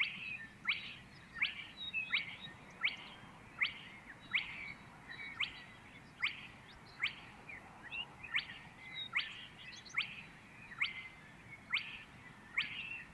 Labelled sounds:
Spotted Crake (Porzana porzana)
- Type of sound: song